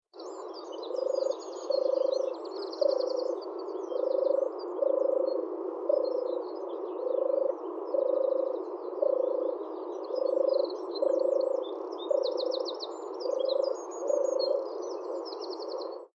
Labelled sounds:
European Turtle Dove (Streptopelia turtur)
- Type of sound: song
- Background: Nachtegaal)
- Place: Zwinbosjes, Knokke-Heist, West-Vlaanderen, Belgium
- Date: 2007-05-25 07:45